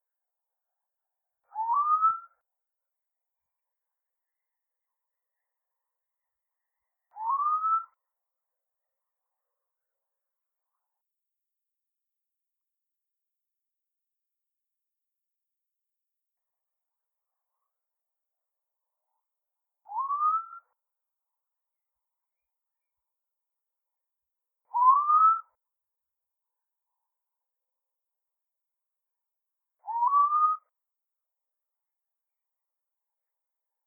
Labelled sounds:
Little Owl (Athene noctua)
- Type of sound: song
- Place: Champagne genevoise, Switzerland
- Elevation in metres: 400
- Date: 2014-04-07 20:00